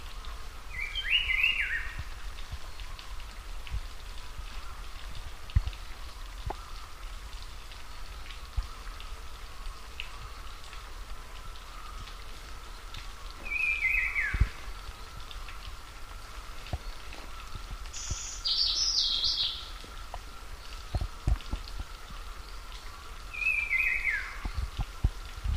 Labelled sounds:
Sikkim Wedge-billed Babbler (Stachyris humei)
- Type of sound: song
- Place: Yongkola, Bhutan
- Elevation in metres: 1900
- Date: 2014-04-13 11:00